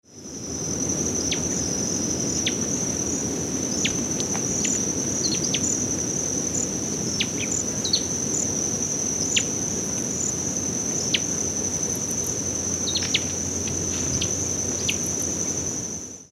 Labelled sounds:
Ochre-cheeked Spinetail (Synallaxis scutata)
- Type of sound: call
- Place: Jujuy: 1 km N PN Calilegua: Bananal, Argentina
- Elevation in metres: 600
- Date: 2000-02-20 18:50
- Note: Tape ref. (A 266-277)